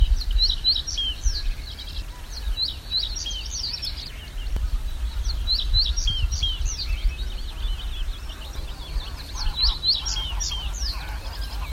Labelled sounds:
Common Reed Bunting (Emberiza schoeniclus)
- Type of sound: song
- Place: Haaksbergen, Haaksbergen, Overijssel, Netherlands
- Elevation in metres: 40
- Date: 2019-04-30 12:00
- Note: some filtering for pauses, also in between a bit song of Fitis/Willow Warbler Swampy environment, Bird not seen cause of much reed/cane